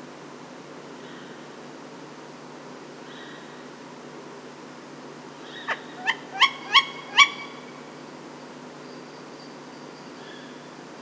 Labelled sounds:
Tawny Owl (Strix aluco)